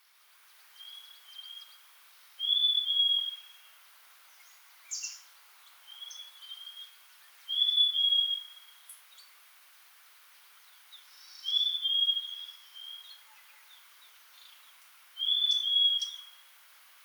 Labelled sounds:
Spot-necked Babbler (Stachyris strialata)
- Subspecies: tonkinensis
- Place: Nahm Dong park, Ban Xiang, Luang Prabang, Laos
- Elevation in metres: 550
- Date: 2020-12-31 08:45